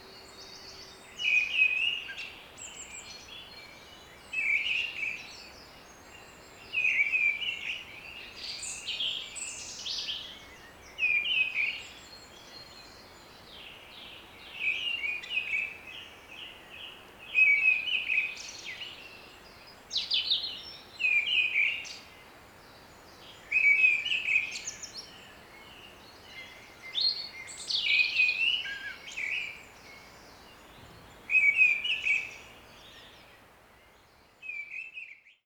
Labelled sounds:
Mistle Thrush (Turdus viscivorus)
- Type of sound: song